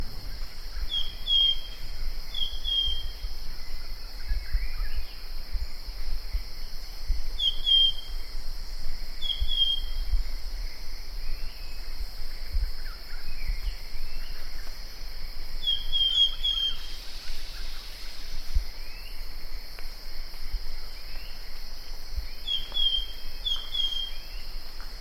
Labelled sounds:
Green Hylia (Hylia prasina)
- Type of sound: song
- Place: Bwindi-Impenetrable National Park, Buhoma, Uganda
- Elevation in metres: 1600
- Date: 2012-05-03
- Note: Response to whistled imitation of its song. Bird seen